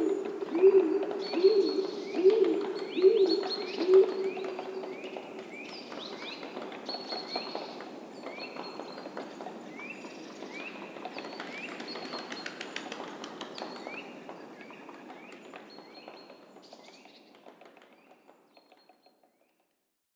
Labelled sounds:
Stock Dove (Columba oenas)
- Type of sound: song